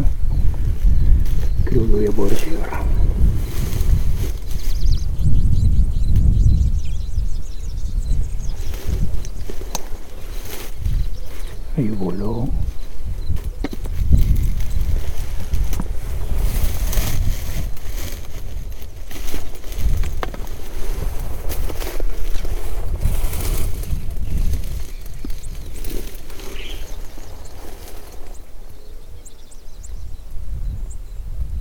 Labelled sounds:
Greater Yellow Finch (Sicalis auriventris)
- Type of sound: song